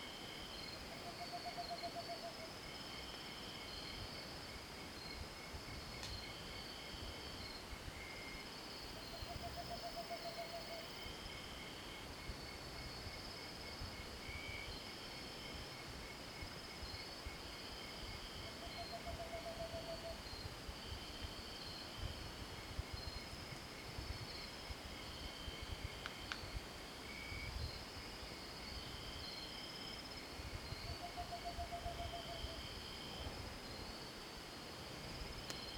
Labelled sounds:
Whiskered Screech Owl (Megascops trichopsis)
- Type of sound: song